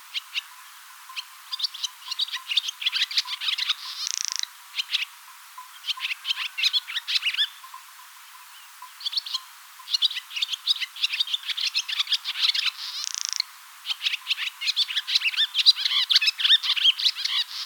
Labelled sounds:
Barn Swallow (Hirundo rustica)
- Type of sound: song